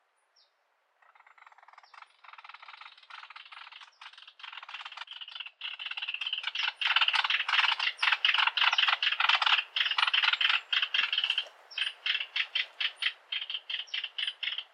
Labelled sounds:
Plain-tailed Wren (Pheugopedius euophrys)
- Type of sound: call
- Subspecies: longipes
- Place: Cuyuja (near Mospa), Quijos, Napo, Ecuador
- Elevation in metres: 2800
- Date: 2016-02-01 09:30
- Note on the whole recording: seemed to be response to playback of plain-tailed wren song; lower-pitched than similar sepia-brown wren